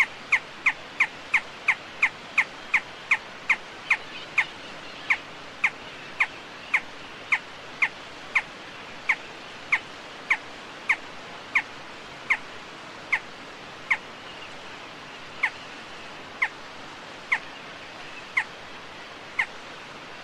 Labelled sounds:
Rufous-vented Tapaculo (Scytalopus femoralis)
- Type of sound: song